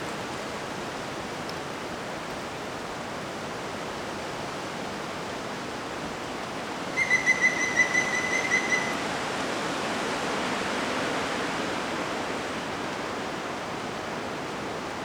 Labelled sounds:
Levaillant's Woodpecker (Picus vaillantii)
- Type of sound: song